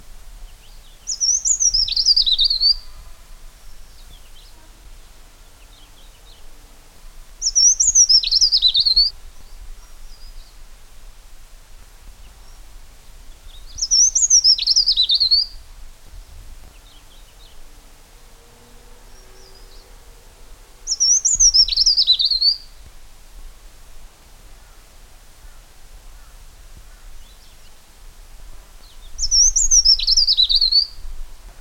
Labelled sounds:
Scaly-breasted Cupwing (Pnoepyga albiventer)
- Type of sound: song
- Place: Darjeeling, Darjeeling, West Bengal, India
- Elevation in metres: 2400
- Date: 1989-05-15 09:15
- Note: One close to ground, in ferns and bushes, at edge of open conifer forest at 2350m. Second bird in distance